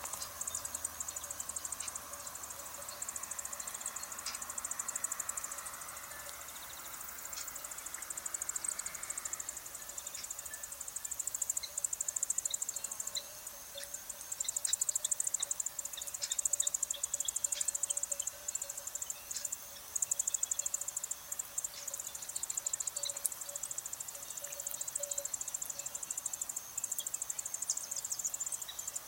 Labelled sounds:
Eurasian Reed Warbler (Acrocephalus scirpaceus)
- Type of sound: call
- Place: Paul de Lagos, Lagos, Faro, Portugal
- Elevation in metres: 30
- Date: 2022-08-24 11:46